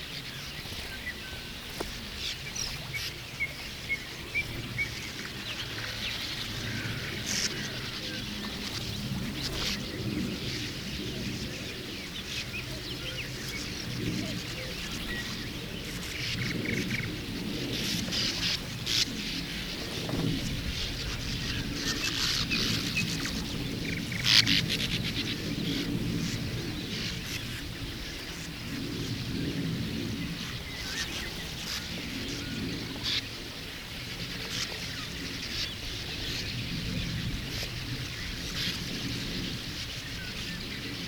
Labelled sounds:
Sand Martin (Riparia riparia)